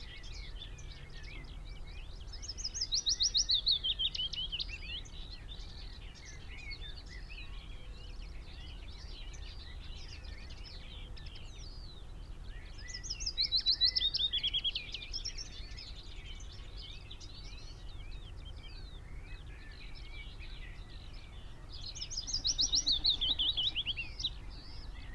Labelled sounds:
Willow Warbler (Phylloscopus trochilus)
- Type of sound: song